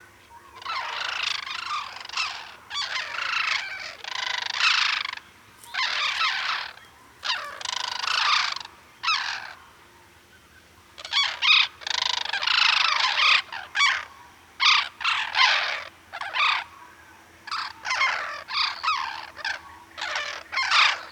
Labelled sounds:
Sarus Crane (Antigone antigone)
- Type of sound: flight call
- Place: Mareeba Wetland Reserve, Queensland, Australia
- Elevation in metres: 400
- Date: 2009-09-08 07:15